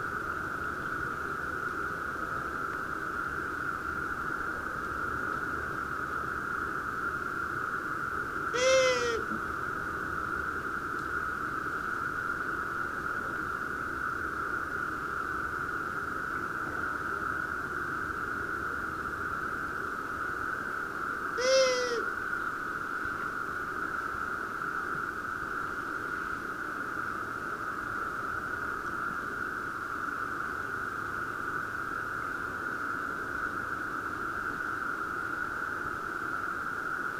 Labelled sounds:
Long-eared Owl (Asio otus)